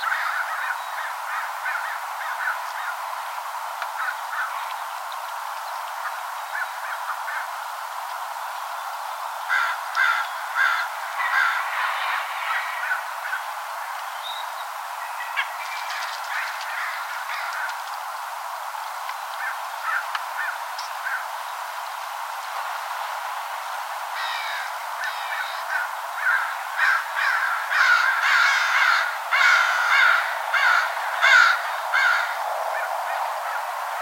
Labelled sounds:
American Crow (Corvus brachyrhynchos)
- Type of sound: call